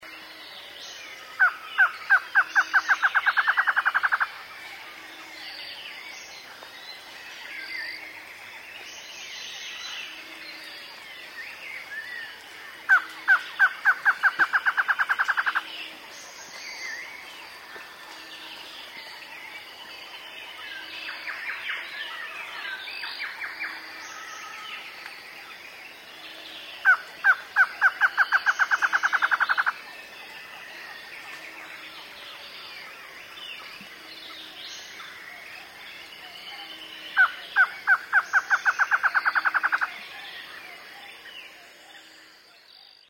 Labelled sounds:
Natterer's Slaty Antshrike (Thamnophilus stictocephalus)
- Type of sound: Song
- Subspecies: stictocephalus
- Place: Serra dos Carajás. Grota Funda road, Brazil
- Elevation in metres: 240
- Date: 2005-10-29 06:15